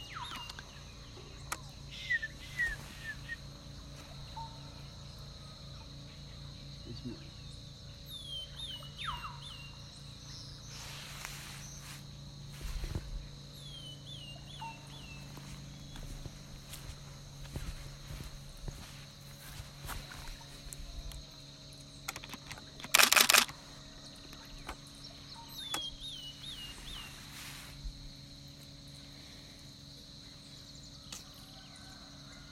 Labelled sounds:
Chestnut-crowned Becard (Pachyramphus castaneus)
- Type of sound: song